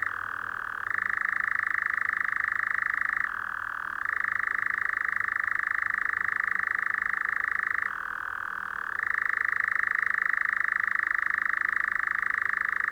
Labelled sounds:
European Nightjar (Caprimulgus europaeus)